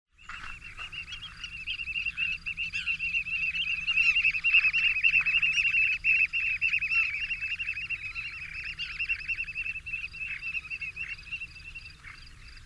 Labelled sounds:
American Oystercatcher (Haematopus palliatus)
- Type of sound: call
- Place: Brigantine National Wildlife Refuge, NJ, United States
- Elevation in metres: 0
- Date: 2012-07-14 10:00